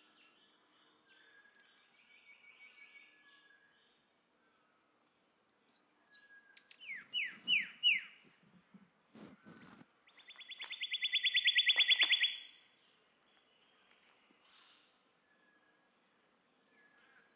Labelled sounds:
White-throated Treecreeper (Cormobates leucophaea)